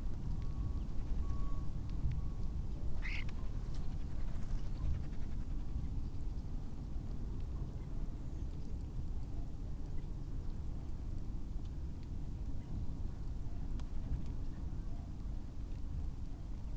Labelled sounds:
Common Starling (Sturnus vulgaris)